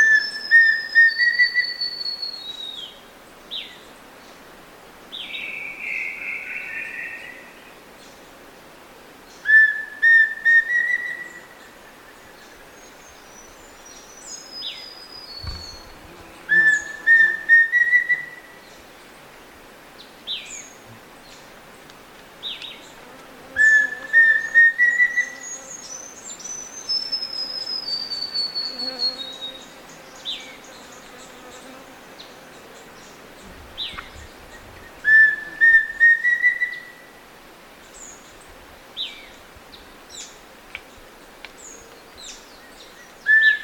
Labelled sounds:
Pheasant Cuckoo (Dromococcyx phasianellus)
- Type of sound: song